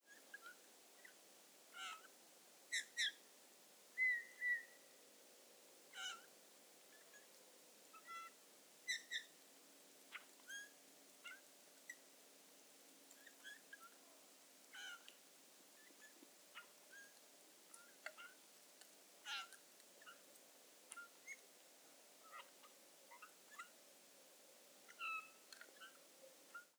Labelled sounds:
Eurasian Bullfinch (Pyrrhula pyrrhula)
- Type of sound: song
- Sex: male
- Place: Åsmyran, Umeå, Västerbottens län, Sweden
- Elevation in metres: 50
- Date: 2018-03-02 07:00